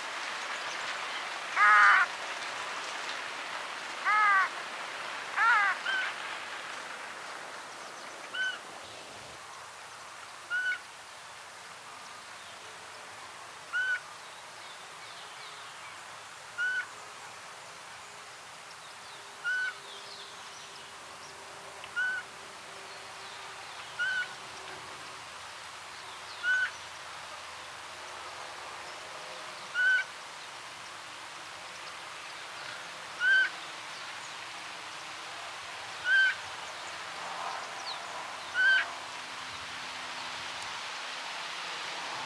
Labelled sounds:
Variable Antshrike (Thamnophilus caerulescens)